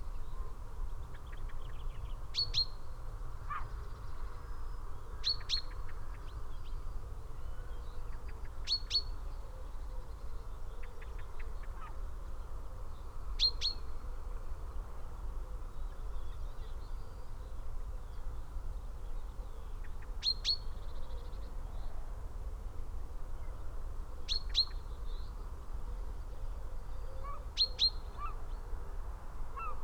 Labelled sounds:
Common Chaffinch (Fringilla coelebs)